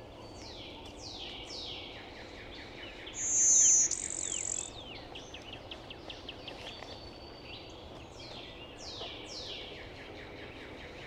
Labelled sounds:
Blue-winged Warbler (Vermivora cyanoptera)
- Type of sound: song